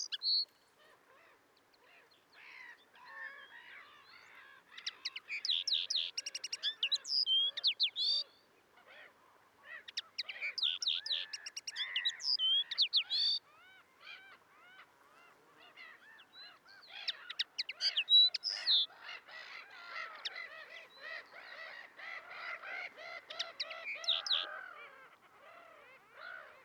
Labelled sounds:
Common Linnet (Linaria cannabina)